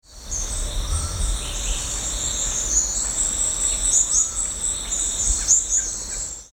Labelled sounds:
Short-crested Monarch (Hypothymis helenae)
- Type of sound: call
- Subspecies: agusanae
- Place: PICOP, Bislig, Mindanao, Philippines
- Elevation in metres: 50
- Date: 1998-03-14
- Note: Sharp 2 note 'Chiz dik'